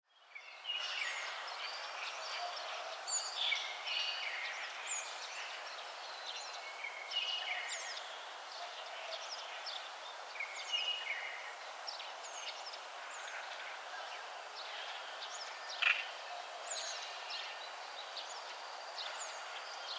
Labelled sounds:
Eurasian Hoopoe (Upupa epops)
- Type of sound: call, flight call
- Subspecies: saturata
- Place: Tianlin Community, Shanghai, China
- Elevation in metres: 10
- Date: 2020-05-15 07:30